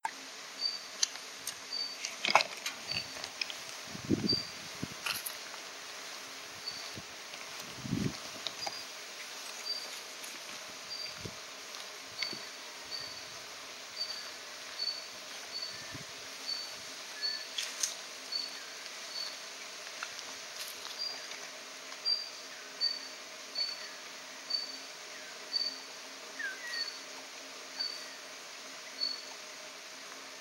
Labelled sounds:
Sakhalin Leaf Warbler (Phylloscopus borealoides)
- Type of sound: call
- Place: Tasik Pedu, Malaysia
- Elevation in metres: 130
- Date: 2021-12-27 11:30